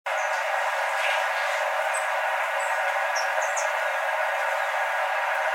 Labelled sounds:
Saffron-crowned Tanager (Tangara xanthocephala)
- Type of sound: song
- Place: Rio Blanco Reserve. Manizales. Caldas, Colombia
- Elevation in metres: 2500
- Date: 2011-01-28 08:00